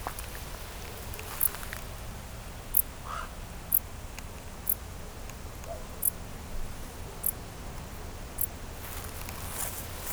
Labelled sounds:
Dark Bush-cricket (Pholidoptera griseoaptera)
- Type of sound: calling song
- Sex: male
- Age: adult
- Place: Cheboksary, Gorod Cheboksary, Chuvashia, Russian Federation
- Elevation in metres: 140
- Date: 2023-08-30 12:00